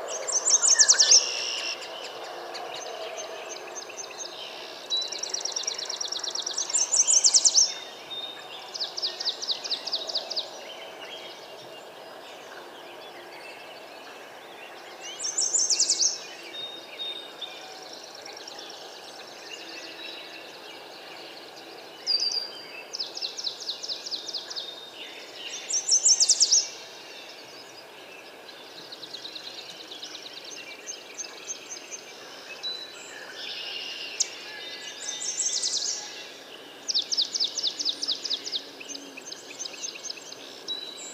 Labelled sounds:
American Yellow Warbler (Setophaga aestiva)
- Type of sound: song